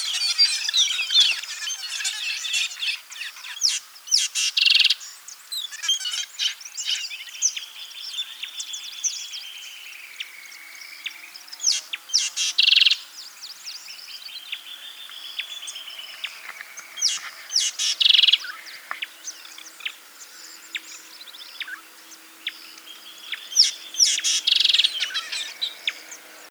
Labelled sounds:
Lesser Masked Weaver (Ploceus intermedius)